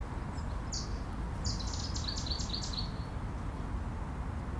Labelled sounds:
Cetti's Warbler (Cettia cetti)
- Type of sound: song
- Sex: male
- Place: Córdoba, Córdoba, Andalucía, Spain
- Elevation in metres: 130
- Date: 2017-11-19
- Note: Ejemplar grabado en la rivera del Río Guadalquivir a su paso por Córdoba. A pesar de encontrarse en una gran ciudad ha quedado relativamente intacta. La vegetación arbórea está compuesta por sauces y álamos, y matorral de tarays y gran cantidad de juncos y carrizos